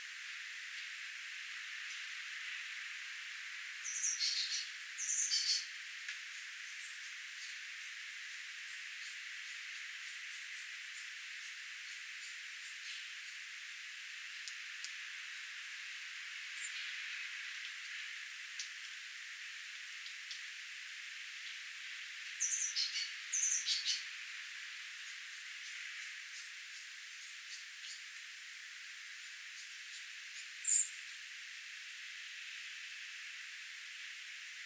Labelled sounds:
Eurasian Blue Tit (Cyanistes caeruleus)
- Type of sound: call